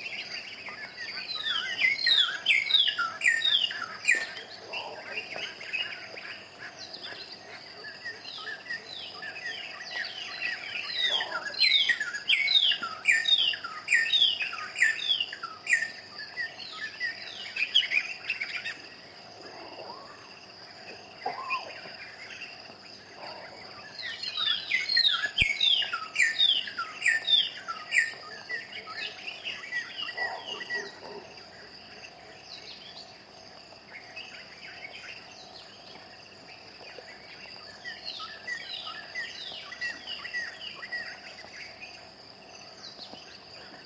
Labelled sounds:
White-browed Robin-Chat (Cossypha heuglini)
- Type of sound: song